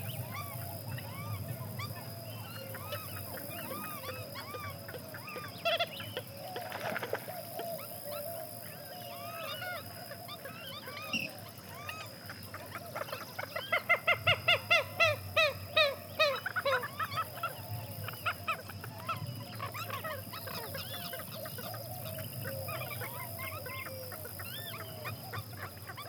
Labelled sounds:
Purple Gallinule (Porphyrio martinica)
- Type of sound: call